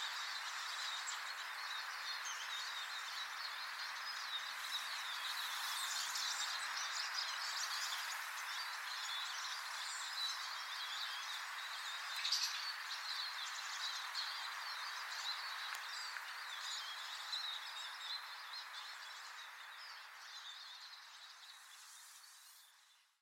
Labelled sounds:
Eurasian Siskin (Spinus spinus)
- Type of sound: song